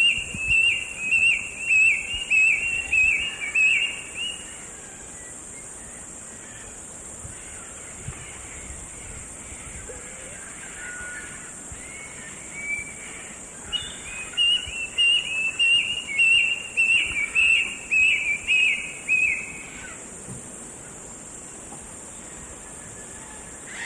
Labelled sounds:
Brush Cuckoo (Cacomantis variolosus)
- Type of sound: song